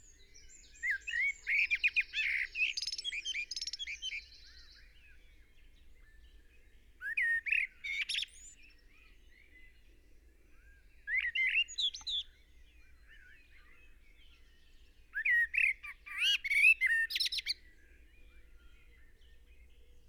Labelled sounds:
Common Blackbird (Turdus merula)
- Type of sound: song